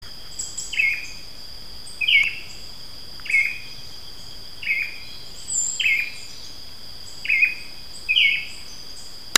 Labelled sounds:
Black-billed Thrush (Turdus ignobilis)
- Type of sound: call
- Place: San Vicente de Chucurí, Santander, Colombia
- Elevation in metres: 1800
- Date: 2018-01-21 09:30